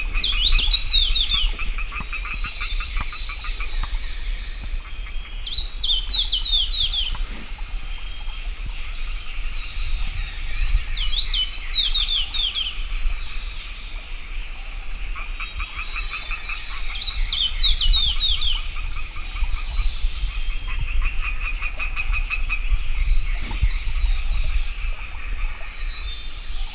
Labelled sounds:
Lompobattang Leaf Warbler (Phylloscopus sarasinorum)
- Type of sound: song
- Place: South Taliabu, Kepulauan Sula Regency, North Maluku, Indonesia
- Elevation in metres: 1000
- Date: 2013-11-16 10:00